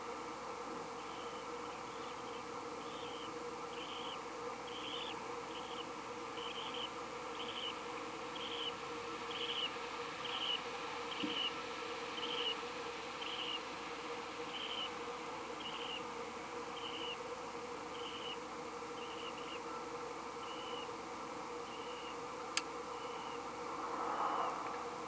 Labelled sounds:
Dunlin (Calidris alpina)
- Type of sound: flight call
- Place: East Marlborough (near Kennett Square), Chester County, Pennsylvania, United States
- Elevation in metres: 110
- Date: 2015-05-23 21:30
- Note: Nocturnal flight call during shorebird migration